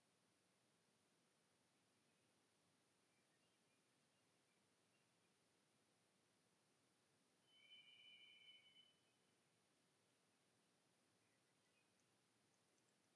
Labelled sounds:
Varied Thrush (Ixoreus naevius)
- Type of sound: song